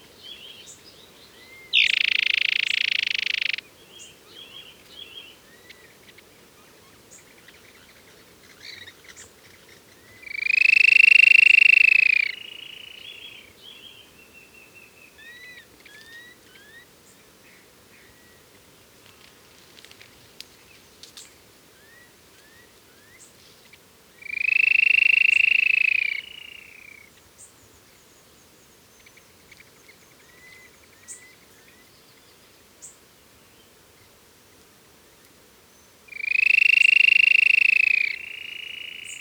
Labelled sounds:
Caatinga Antwren (Herpsilochmus sellowi)
- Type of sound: song